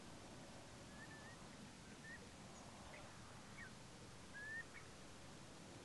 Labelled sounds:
Spotted Flycatcher (Muscicapa striata)
- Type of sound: nocturnal flight call
- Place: Derrynafinnia, County Cork, Ireland
- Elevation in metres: 0
- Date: 2022-09-24 04:30